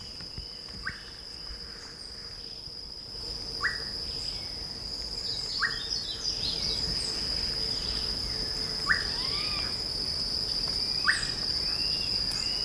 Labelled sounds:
Short-tailed Antthrush (Chamaeza campanisona)
- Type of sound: call
- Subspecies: berlepschi
- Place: PP Urugua-i, Misiones, Argentina
- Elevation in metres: 320
- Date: 2018-11-30 08:00